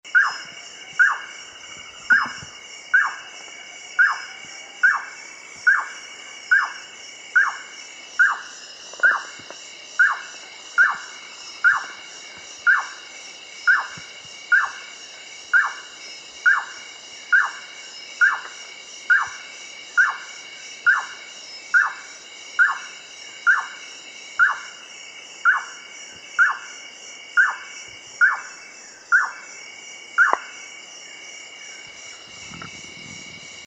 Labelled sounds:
Brown Nightjar (Veles binotatus)
- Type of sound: song
- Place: Kakum NP (walkway), Ghana
- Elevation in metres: 220
- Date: 2016-04-07